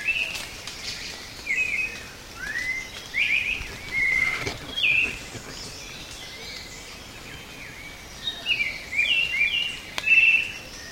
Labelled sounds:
White-throated Thrush (Turdus assimilis)
- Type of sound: song